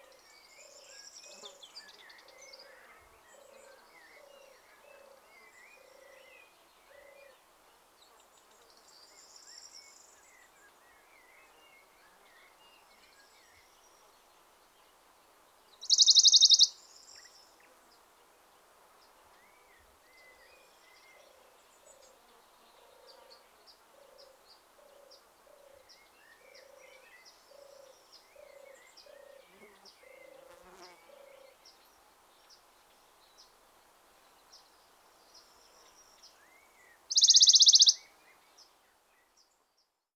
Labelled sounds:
Western Bonelli's Warbler (Phylloscopus bonelli)
- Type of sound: song